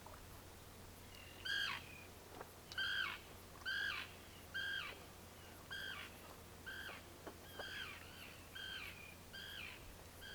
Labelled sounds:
Common Tern (Sterna hirundo)